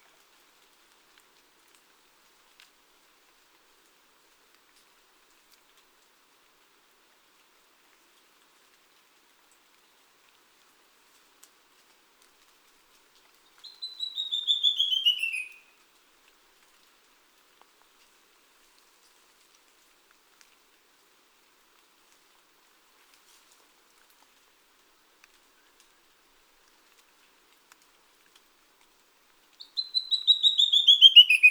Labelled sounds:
Rufous Scrubbird (Atrichornis rufescens)
- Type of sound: song